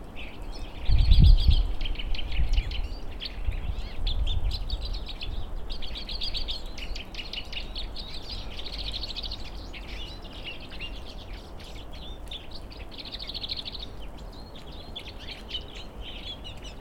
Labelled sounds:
Two-barred Crossbill (Loxia leucoptera)
- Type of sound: song